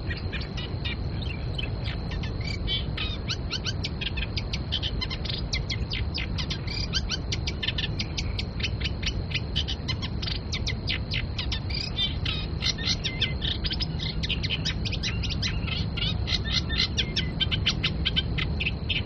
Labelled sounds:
Eurasian Reed Warbler (Acrocephalus scirpaceus)
- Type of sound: song